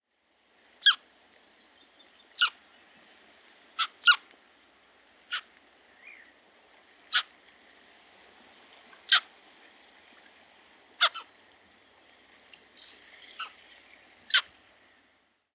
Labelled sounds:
Parasitic Jaeger (Stercorarius parasiticus)
- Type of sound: alarm call
- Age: adult
- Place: Järnäs udde, Nordmaling Municipality, Västerbottens län, Sweden
- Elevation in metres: 10
- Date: 2021-06-20 07:00